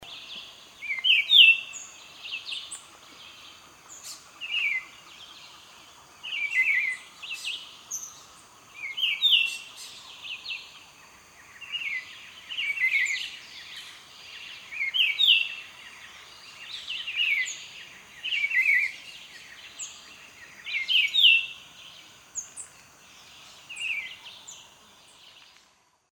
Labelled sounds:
Buff-throated Saltator (Saltator maximus)
- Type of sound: song
- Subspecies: maximus
- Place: Mata do Crasto, Município de Santa Luzia do Itanhy, Sergipe, Brazil
- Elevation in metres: 10
- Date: 2004-03-18 06:32
- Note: Coastal white sand forest. High in canopy